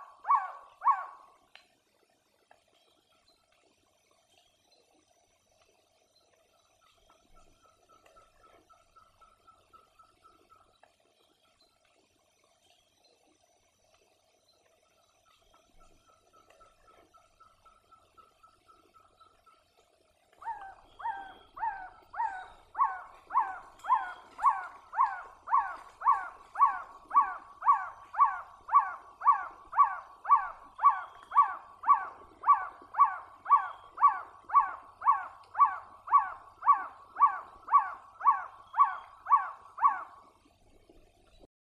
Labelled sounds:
Black-tailed Trogon (Trogon melanurus)
- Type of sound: song